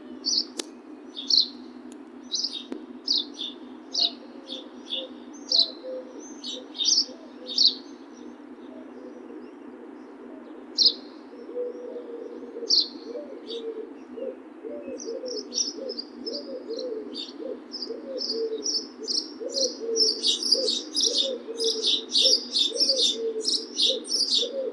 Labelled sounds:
House Sparrow (Passer domesticus)